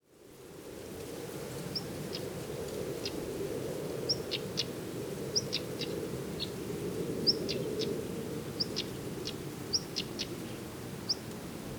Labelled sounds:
European Stonechat (Saxicola rubicola)
- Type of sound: call
- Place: Luz de Tavira, Tavira, Faro, Portugal
- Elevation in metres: 0
- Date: 2021-10-09 12:37
- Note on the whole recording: Recorder: Zoom H1n Windscreen: Zoom WSU-1 Editing: Audacity (High-pass filter 750Hz/6dB, sound normalized to -3dB)